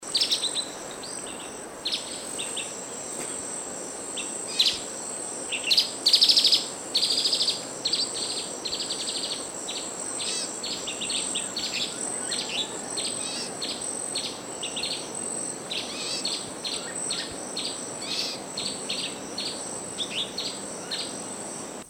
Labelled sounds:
Streaked Spiderhunter (Arachnothera magna)
- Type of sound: call
- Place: Nabang-Xima trail, Nabang, Dehong, Yunnan, China
- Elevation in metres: 500
- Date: 2008-05-28 17:45
- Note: Scrubby, secondary habitat with fragments of forest